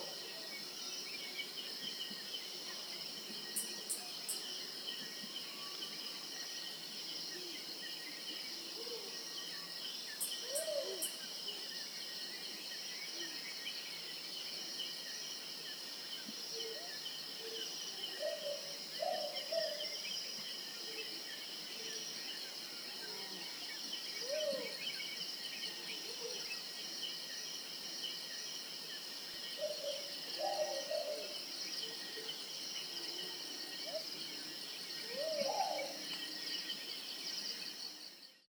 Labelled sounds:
African Wood Owl (Strix woodfordii)